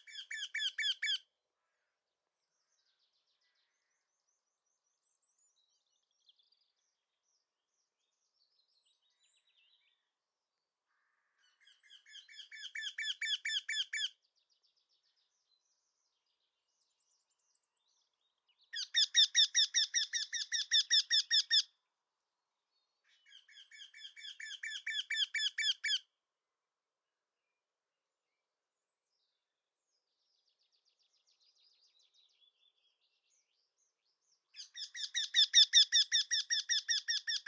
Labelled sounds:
Eurasian Wryneck (Jynx torquilla)